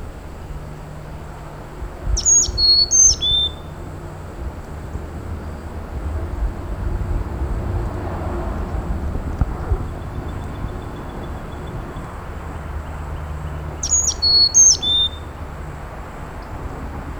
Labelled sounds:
Carolina Chickadee (Poecile carolinensis)
- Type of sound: song